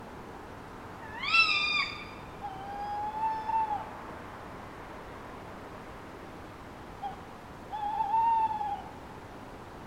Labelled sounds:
Tawny Owl (Strix aluco)
- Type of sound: call, song
- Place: Great Britain (near London), Greater London, England, United Kingdom
- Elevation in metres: 70
- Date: 2020-09-06 22:00